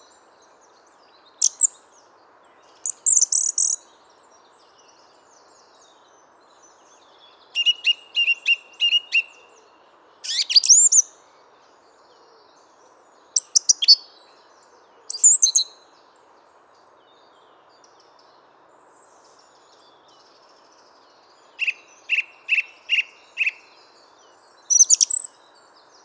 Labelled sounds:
Song Thrush (Turdus philomelos)
- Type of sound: song